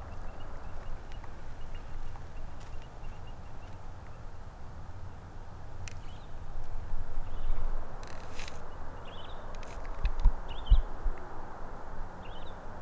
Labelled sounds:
Pine Grosbeak (Pinicola enucleator)